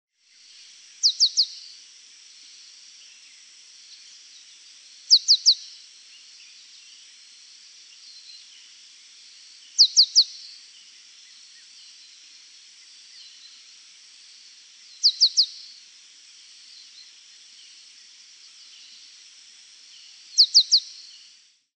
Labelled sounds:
African Pied Wagtail (Motacilla aguimp)